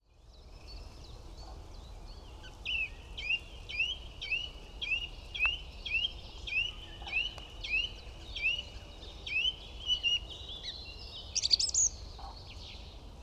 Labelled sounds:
Song Thrush (Turdus philomelos)
- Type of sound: song
- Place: Gmina Nowa Wieś Wielka, bydgoski, kujawsko-pomorskie, Poland
- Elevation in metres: 70
- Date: 2020-04-08 09:30
- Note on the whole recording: Deciduous woodlots amongst large meadow comlex